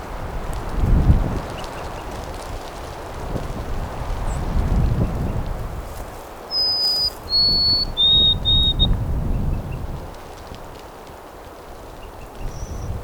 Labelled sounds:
White-throated Sparrow (Zonotrichia albicollis)
- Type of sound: song